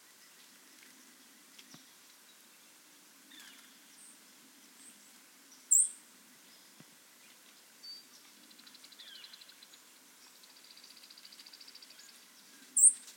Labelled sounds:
Red Fox Sparrow (Passerella iliaca)
- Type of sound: call